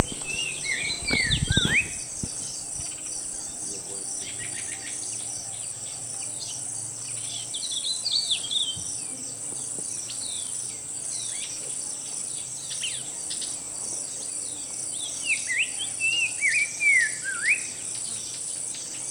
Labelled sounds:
Black-crowned Tchagra (Tchagra senegalus)
- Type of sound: song
- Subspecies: senegalus
- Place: Mole National Park, Ghana
- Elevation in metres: 150
- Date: 2021-11-01 06:30